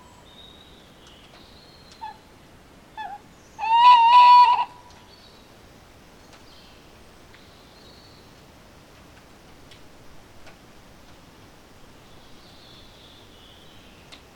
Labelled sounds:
Tawny Owl (Strix aluco)
- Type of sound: song